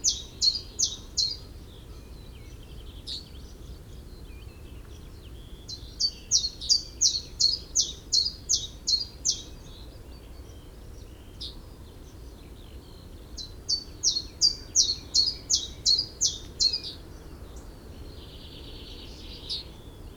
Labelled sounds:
Common Chiffchaff (Phylloscopus collybita)
- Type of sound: song